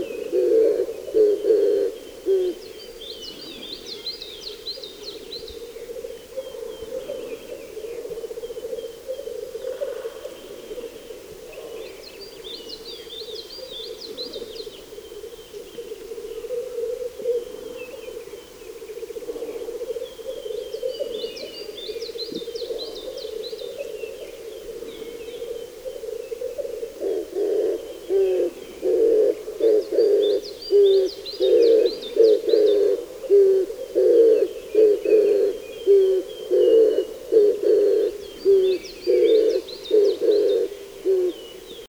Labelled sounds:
Oriental Turtle Dove (Streptopelia orientalis)
- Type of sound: song